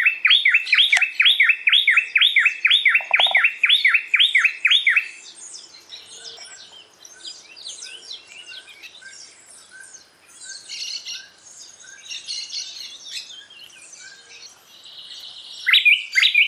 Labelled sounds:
Buff-breasted Wren (Cantorchilus leucotis)
- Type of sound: song